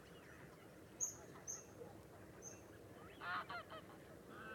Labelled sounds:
Common Kingfisher (Alcedo atthis)
- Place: Breuil-Magné, Charente-Maritime, Nouvelle-Aquitaine, France
- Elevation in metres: 0
- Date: 2020-12-09 10:00